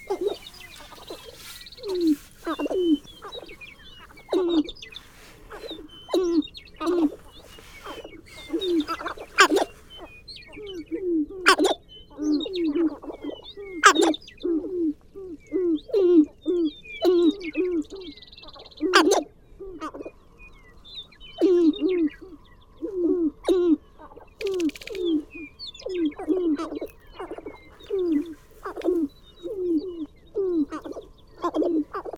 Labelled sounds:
Sharp-tailed Grouse (Tympanuchus phasianellus)
- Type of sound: lekking